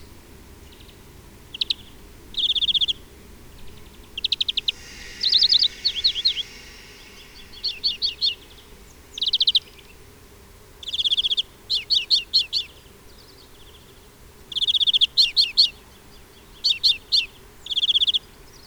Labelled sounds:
European Greenfinch (Chloris chloris)
- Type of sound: song